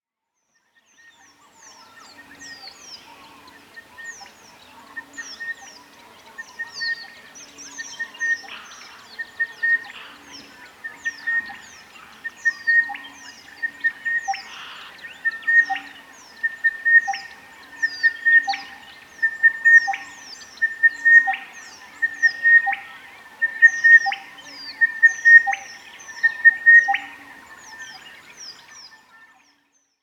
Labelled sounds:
Crested Bellbird (Oreoica gutturalis)
- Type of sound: song
- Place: Bowra Station, near Cunnamulla, Queensland, Australia
- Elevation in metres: 200
- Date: 2015-10-14 10:00